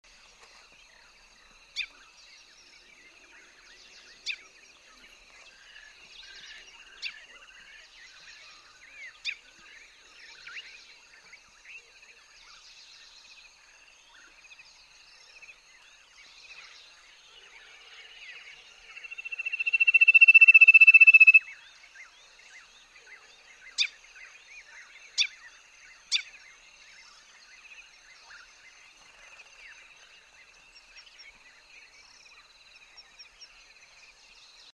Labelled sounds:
Trilling Cisticola (Cisticola woosnami)
- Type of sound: call, song
- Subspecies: woosnami
- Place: Lake Mburo National Park, Uganda
- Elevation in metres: 1330
- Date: 2015-09-11 05:57